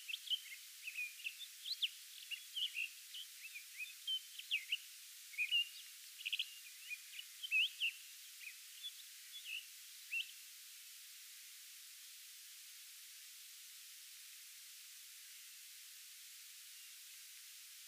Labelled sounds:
Townsend's Solitaire (Myadestes townsendi)
- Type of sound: flight song